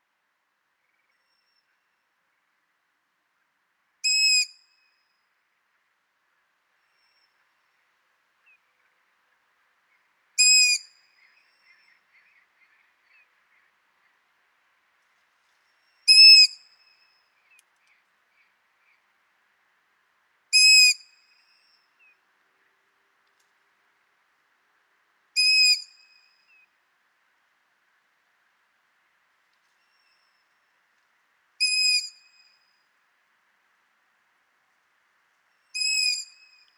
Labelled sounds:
Long-eared Owl (Asio otus)
- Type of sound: begging call